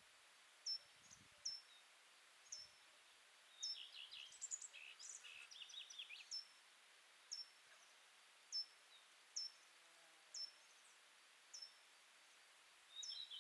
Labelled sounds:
Common Redstart (Phoenicurus phoenicurus)